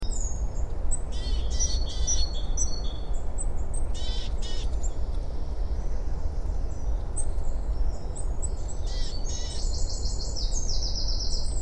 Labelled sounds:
Willow Tit (Poecile montanus)
- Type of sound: alarm call
- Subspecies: kleinschmidti
- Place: Bagmere Nature Reserve, Cheshire, United Kingdom
- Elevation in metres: 70
- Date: 2018-03-21 10:00
- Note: Same individual as XC411015